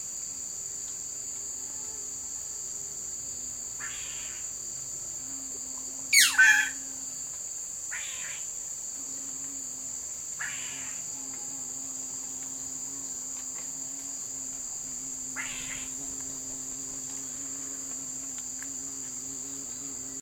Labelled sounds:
Solitary Cacique (Cacicus solitarius)